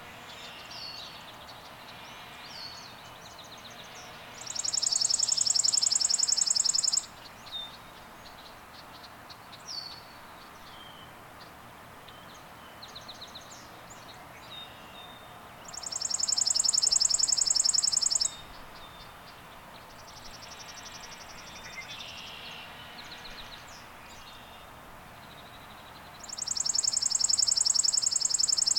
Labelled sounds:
Chipping Sparrow (Spizella passerina)
- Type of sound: song